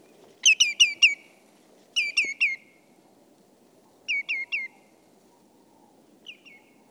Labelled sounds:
Common Greenshank (Tringa nebularia)
- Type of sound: flight call
- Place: Brånsjön, Vännäs, Västerbotten County, Sweden
- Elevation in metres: 70
- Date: 2017-05-06 19:30